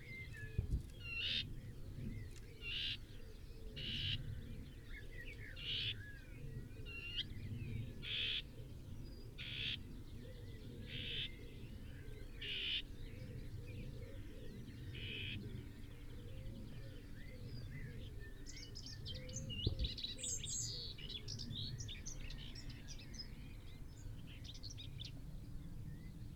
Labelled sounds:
Common Whitethroat (Curruca communis)